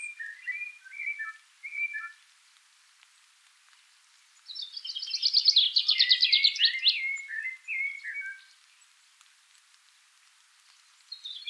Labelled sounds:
Common Chaffinch (Fringilla coelebs)